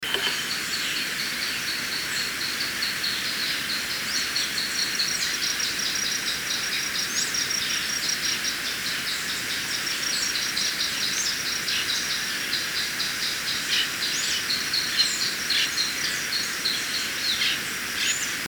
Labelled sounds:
Plain-winged Woodcreeper (Dendrocincla turdina)
- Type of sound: typical song
- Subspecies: turdina
- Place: Guarau, Peruibe, Sao Paulo, Brazil
- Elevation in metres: 5
- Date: 2007-09-23 12:30